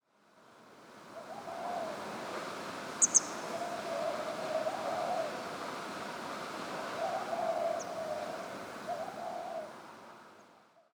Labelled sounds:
Grey Wagtail (Motacilla cinerea)
- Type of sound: call, flight call
- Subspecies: cinerea
- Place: Tianlin Community, Shanghai, China
- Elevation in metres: 10
- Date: 2022-11-27 14:56